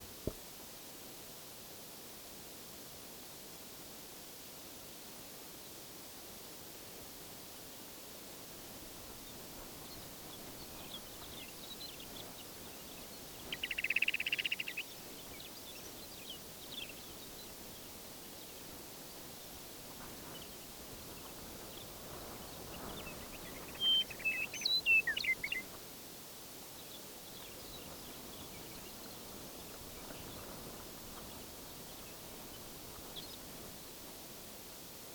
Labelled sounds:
Western Meadowlark (Sturnella neglecta)
- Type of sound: call, song
- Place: Kevin Rim, Toole County, Montana, United States
- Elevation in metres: 1200
- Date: 2017-04-23 14:50